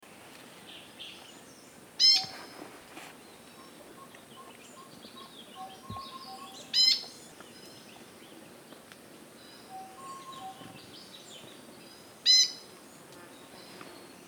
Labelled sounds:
Grey-backed Camaroptera (Camaroptera brevicaudata)
- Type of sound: call
- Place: Gwassi Hills, Kenya
- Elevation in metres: 2200
- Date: 2015-10-29 12:30